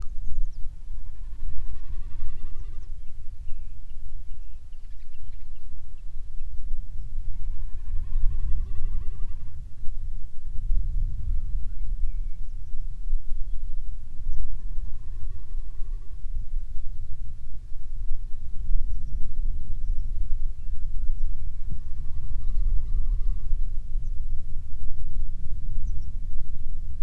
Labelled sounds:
Common Snipe (Gallinago gallinago)
- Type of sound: song
- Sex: male
- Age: adult
- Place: Pico Gaspar, Angra do Heroísmo, Azores, Portugal
- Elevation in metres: 550
- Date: 2022-05-07 19:27